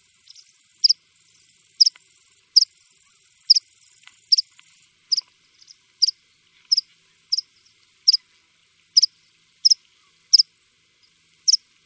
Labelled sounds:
Meadow Pipit (Anthus pratensis)
- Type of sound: alarm call